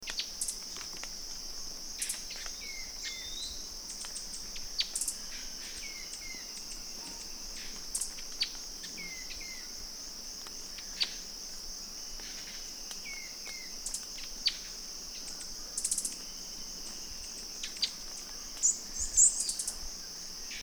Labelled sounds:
Green Honeycreeper (Chlorophanes spiza)
- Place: Saracá Taquera National Forest, State of Pará, Brazil
- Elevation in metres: 170
- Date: 2020-11-13 09:00